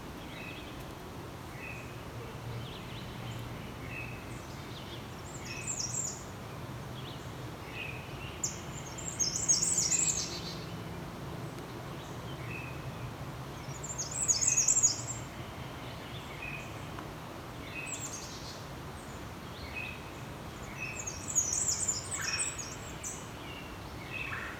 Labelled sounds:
Bay-breasted Warbler (Setophaga castanea)
- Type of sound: song